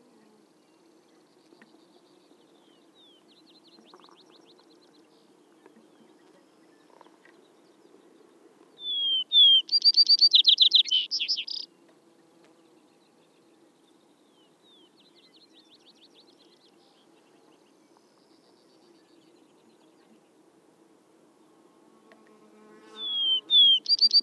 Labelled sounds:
Vesper Sparrow (Pooecetes gramineus)
- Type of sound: song